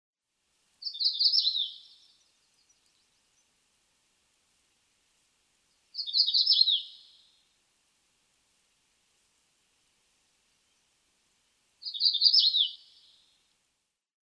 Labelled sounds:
Magnolia Warbler (Setophaga magnolia)
- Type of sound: song
- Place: Algonquin Provincial Park, Ontario, Canada
- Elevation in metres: 50
- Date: 2008-05-28